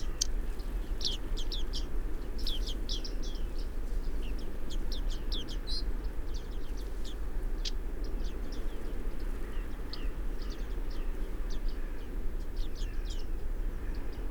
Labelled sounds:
Bearded Reedling (Panurus biarmicus)
- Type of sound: call